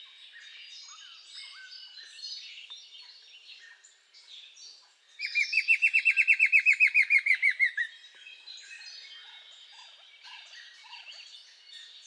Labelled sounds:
Ivory-billed Woodcreeper (Xiphorhynchus flavigaster)
- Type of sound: song